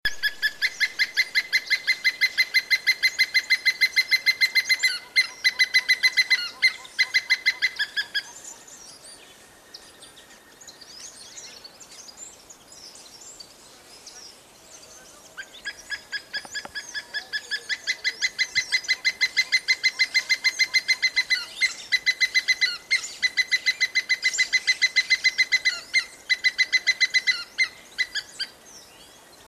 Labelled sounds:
Hemprich's Hornbill (Lophoceros hemprichii)
- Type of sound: call, song
- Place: hrs Ethiopia Wabe Shabelle Hotel, Langano
- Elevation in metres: 1666
- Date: 2010-02-27 11:15